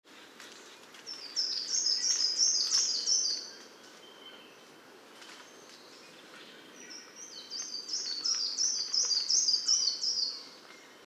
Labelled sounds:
Large-billed Scrubwren (Sericornis magnirostra)
- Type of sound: song
- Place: Witches Falls, Tamborine NP Qld, Australia
- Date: 2011-12-30 07:59